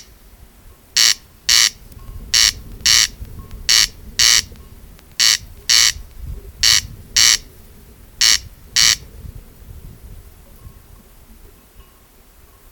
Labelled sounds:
Corn Crake (Crex crex)
- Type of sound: song